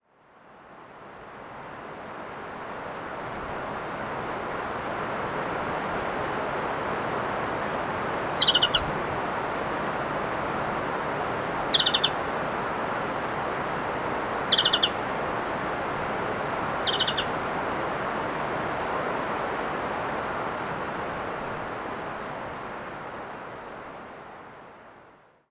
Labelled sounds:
Magellanic Tapaculo (Scytalopus magellanicus)
- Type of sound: call
- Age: adult
- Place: Baños San Pedro (Paso Fronterizo Vergara), Chile
- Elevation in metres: 1800
- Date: 2021-08-19 07:30